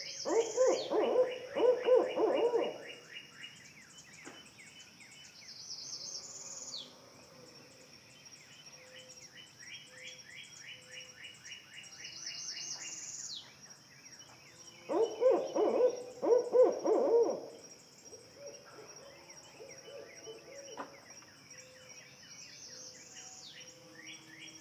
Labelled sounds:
Barred Owl (Strix varia)
- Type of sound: song